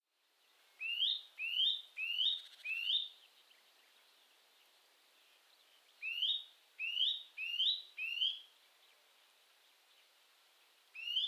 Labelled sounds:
Eurasian Nuthatch (Sitta europaea)
- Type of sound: call, song
- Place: Underhill Farm, Peak National Park, Staffordshire, England, United Kingdom
- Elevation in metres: 340
- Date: 2018-04-05 10:00